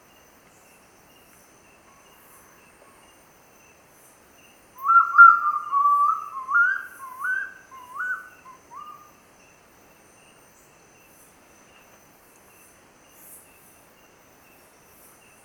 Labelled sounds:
Oriental Bay Owl (Phodilus badius)
- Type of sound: song